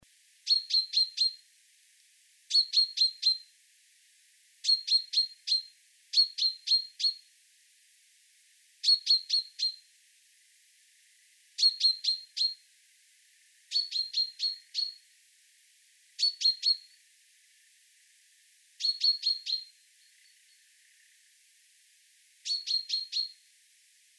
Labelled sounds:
Common Chaffinch (Fringilla coelebs)
- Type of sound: call
- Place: Acton Moor, Northumberland, United Kingdom
- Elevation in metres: 332
- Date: 2011-02-22 10:00